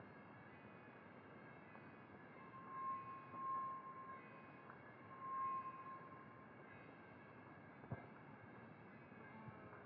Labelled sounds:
Great Tinamou (Tinamus major)
- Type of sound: song
- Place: Nueva Esperanza, Federico Roman, Pando Department, Bolivia
- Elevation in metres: 140
- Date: 2021-08-22 15:43
- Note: needed a low-pass at 2 kHz to get rid of the enormous insect noise